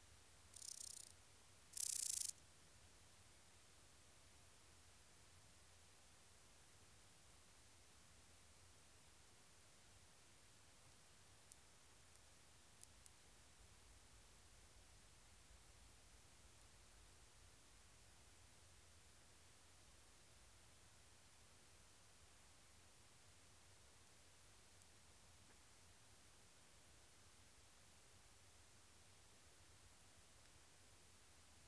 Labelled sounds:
Omocestus haemorrhoidalis